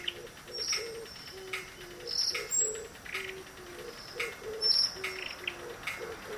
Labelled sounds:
Ryukyu Minivet (Pericrocotus tegimae)
- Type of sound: call
- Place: Kunigami, Okinawa, Japan
- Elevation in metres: 200
- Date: 2014-10-26 09:00